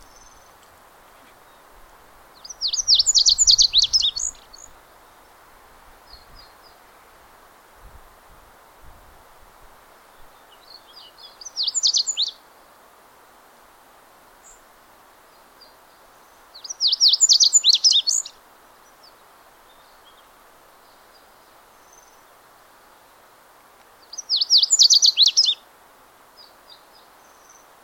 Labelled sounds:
Lazuli Bunting (Passerina amoena)
- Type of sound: song
- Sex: male
- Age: adult
- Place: Big Trees CG), Inyo County, California, United States
- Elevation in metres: 2300
- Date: 2020-05-16 08:30